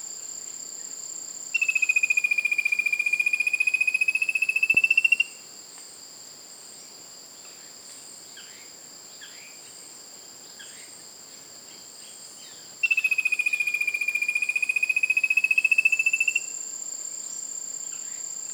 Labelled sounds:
Rufous-capped Antthrush (Formicarius colma)